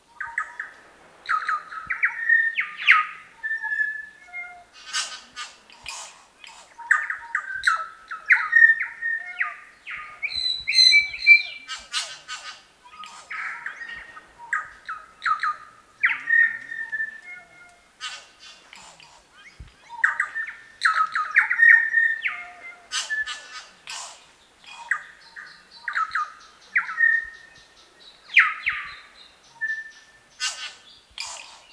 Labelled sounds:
New Zealand Bellbird (Anthornis melanura)
- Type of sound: song